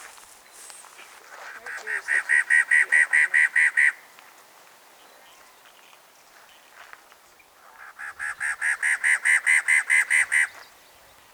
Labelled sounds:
Cactus Wren (Campylorhynchus brunneicapillus)
- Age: adult
- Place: Embudito Trail, Albuquerque, Bernalillo County, New Mexico, United States
- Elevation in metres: 1900
- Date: 2021-05-29 09:51
- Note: A Cactus Wren singing steadily near its nest. This bird was low down the canyon trail, near the parking area